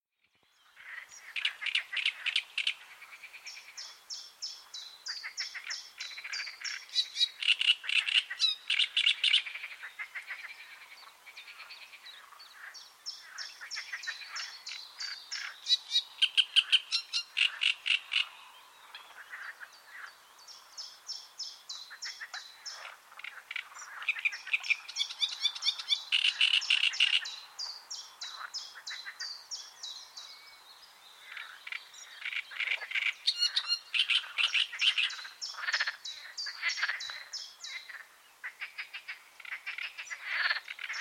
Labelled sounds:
Great Reed Warbler (Acrocephalus arundinaceus)
- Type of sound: song
- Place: Lüchow-Dannenberg (near Höhbeck), Niedersachsen, Germany
- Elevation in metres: 10
- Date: 2016-05-04 19:10